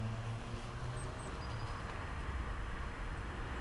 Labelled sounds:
Great Tit (Parus major)
- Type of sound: call
- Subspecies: major
- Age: adult
- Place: Kowalski Leszek. Usługi transportowe (near Kęty), Powiat oświęcimski, Małopolskie, Poland
- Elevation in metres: 280
- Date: 2022-01-15 15:15